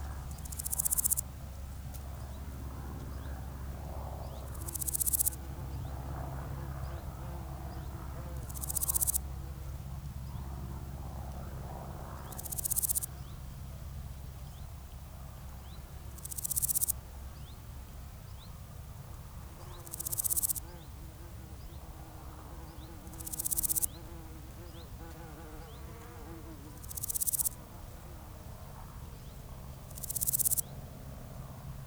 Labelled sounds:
Chrysochraon dispar
- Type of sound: calling song
- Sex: male
- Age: adult
- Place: Botshol, Netherlands
- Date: 1991-08-21